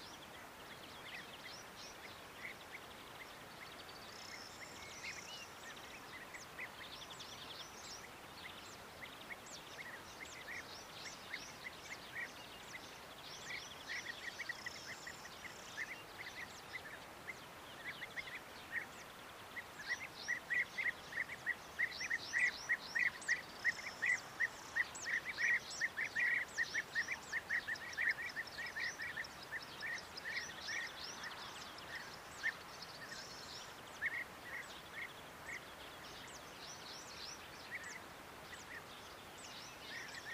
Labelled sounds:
European Bee-eater (Merops apiaster)
- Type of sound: flight call